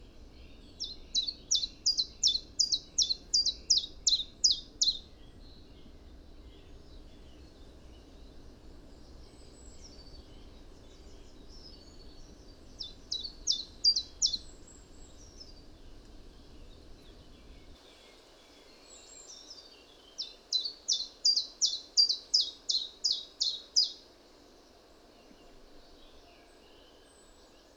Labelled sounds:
Common Chiffchaff (Phylloscopus collybita)
- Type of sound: song
- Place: Notre-Dame-des-Landes, Loire-Atlantique, Pays de la Loire, France
- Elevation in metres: 80
- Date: 2017-06-06 06:48
- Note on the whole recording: Tascam DR05 - Wildtronics parabole - La Riotière - Windy